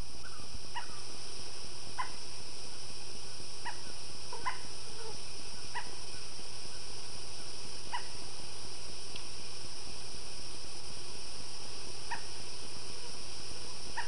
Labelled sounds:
Pompadour Cotinga (Xipholena punicea)
- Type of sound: call